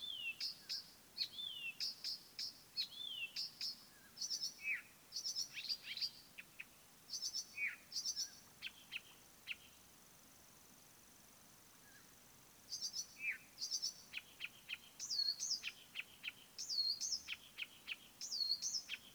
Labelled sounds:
Blyth's Reed Warbler (Acrocephalus dumetorum)
- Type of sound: song